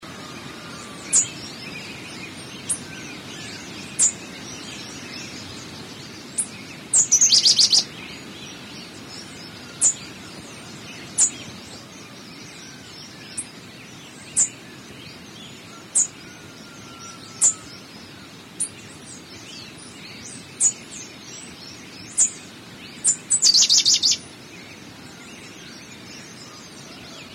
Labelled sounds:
Pale-headed Brushfinch (Atlapetes pallidiceps)
- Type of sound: song
- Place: Azuay: upper Yunguilla Valley, Ecuador
- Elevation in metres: 1650
- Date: 2000-04-16 06:00